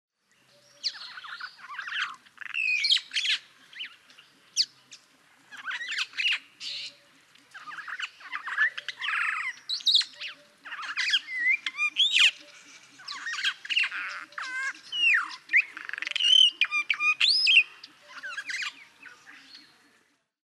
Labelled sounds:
Superb Starling (Lamprotornis superbus)
- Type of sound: song
- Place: Simbo resort, Lake Langano, Ethiopia
- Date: 2015-12-08 9:00